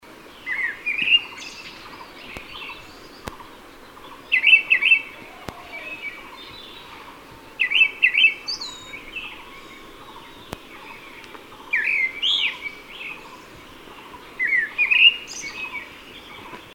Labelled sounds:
Tickell's Thrush (Turdus unicolor)
- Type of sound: song
- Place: Sattal, Uttarakhand, India
- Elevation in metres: 1300
- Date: 2013-05-17 11:30